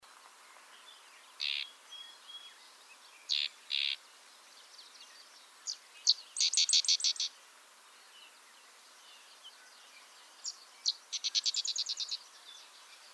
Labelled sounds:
Sedge Wren (Cistothorus stellaris)
- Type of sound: call, song
- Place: Pointe-Leblanc, Le Haut-Saint-Laurent, Québec, Canada
- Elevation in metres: 50
- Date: 2015-07-05 06:50
- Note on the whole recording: One individual calling and singing from a small shrub and hiding in long grass. Habitat: grassland, shrubland, freshwater marsh